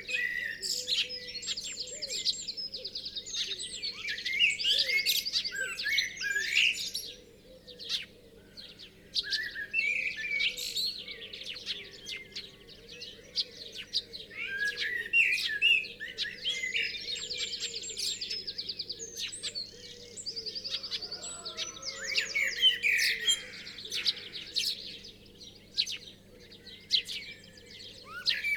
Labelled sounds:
Common Blackbird (Turdus merula)
- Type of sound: song